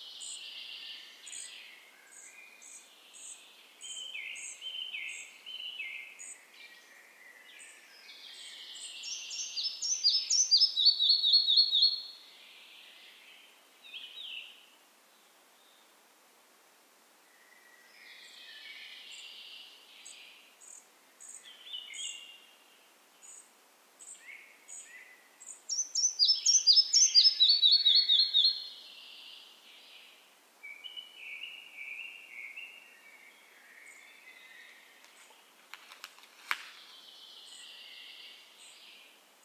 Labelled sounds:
Red-breasted Flycatcher (Ficedula parva)
- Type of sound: song